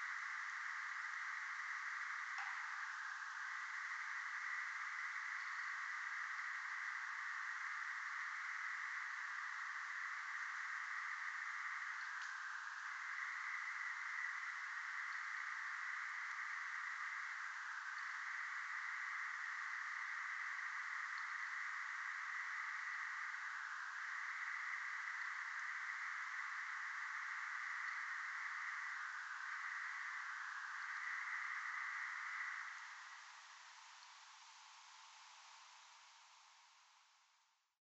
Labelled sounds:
European Nightjar (Caprimulgus europaeus)
- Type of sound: song